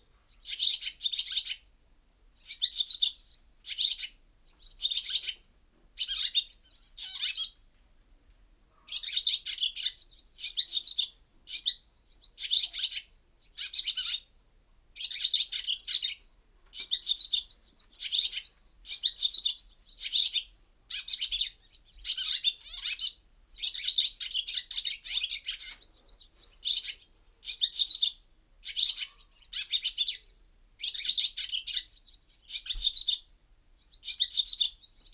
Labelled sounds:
Barn Swallow (Hirundo rustica)
- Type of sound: song